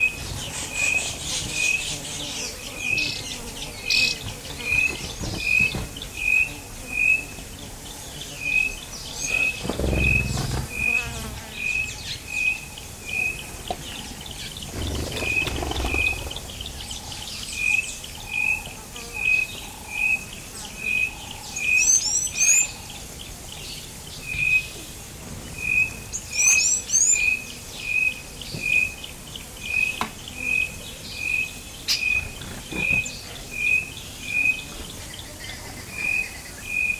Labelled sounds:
Barred Wren-Warbler (Calamonastes fasciolatus)
- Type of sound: call
- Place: Zaagkuildrift road to Kgomo-Kgomo, Gauteng, South Africa
- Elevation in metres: 1000
- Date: 2021-02-25 16:00
- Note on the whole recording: Wing noises from Southern Masked Weavers flying backwards and forwards during the recording